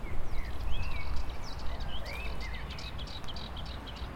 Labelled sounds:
Sardinian Warbler (Curruca melanocephala)
- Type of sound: call, subsong
- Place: Baix Camp (near Cambrils), Tarragona, Catalunya, Spain
- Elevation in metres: 0
- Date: 2020-06-13 11:30